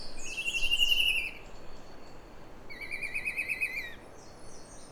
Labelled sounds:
Spotted Woodcreeper (Xiphorhynchus erythropygius)
- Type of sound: song
- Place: Mindo, Pichincha, Ecuador
- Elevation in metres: 1200
- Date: 2011-04-23 06:31
- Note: archetypal song